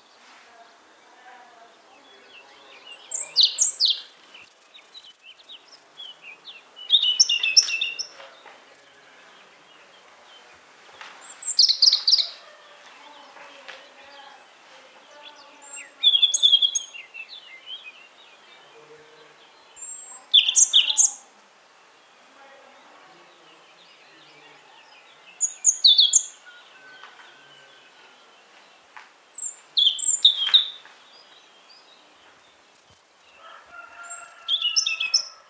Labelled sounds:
European Robin (Erithacus rubecula)
- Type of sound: song